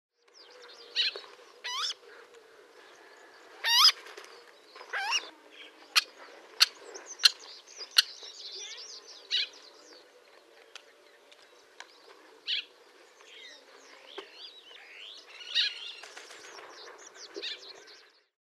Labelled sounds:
Greater Kestrel (Falco rupicoloides)
- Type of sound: call
- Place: Engikaret Lark plains woodland edge, Arusha, Tanzania
- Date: 2019-10-30 10:30